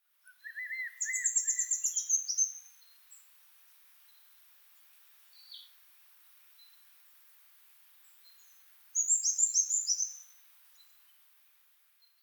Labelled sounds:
Scarlet-backed Flowerpecker (Dicaeum cruentatum)
- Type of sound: song
- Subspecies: cruentatum
- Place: Nahm Dong park, Ban Xiang, Luang Prabang, Laos
- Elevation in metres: 550
- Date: 2020-12-29 11:00